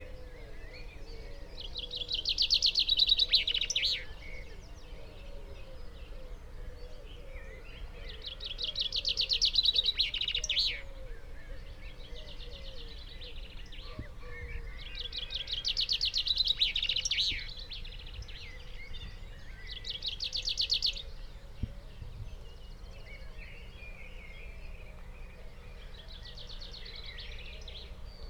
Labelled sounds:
Common Chaffinch (Fringilla coelebs)
- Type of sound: song
- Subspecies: coelebs
- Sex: male
- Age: adult
- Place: Ryedale District (near Helperthorpe), North Yorkshire, England, United Kingdom
- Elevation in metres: 80
- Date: 2020-04-10 06:21
- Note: Chaffinch song ... xlr mics in a SASS on a tripod to Zoom H5 ... not filtered ... background noise